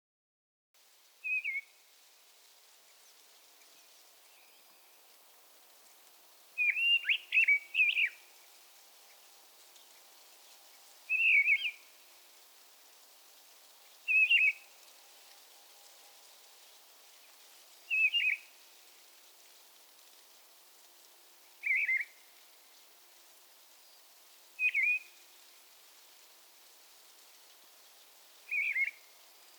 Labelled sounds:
Mistle Thrush (Turdus viscivorus)
- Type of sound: song
- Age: adult
- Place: Hagenheimer WaldS near Hofstetten, Landsberg /Lech, Oberbayern, Bayern, Germany
- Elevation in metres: 700
- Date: 2022-03-04 11:39
- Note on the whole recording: since second March some Thrushs started to sing shortly songs in the village and the forest around. It is still very frosty at night and morning. Last part of the recording dead leaves rustle